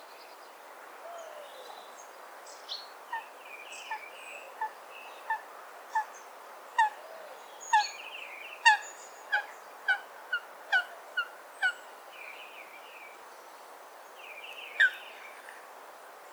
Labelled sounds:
Eurasian Coot (Fulica atra)
- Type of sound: call
- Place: Arrondissement de Bernay (near Pont-Audemer), Eure, Normandy, point B, France
- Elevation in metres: 10
- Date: 2024-02-02 17:30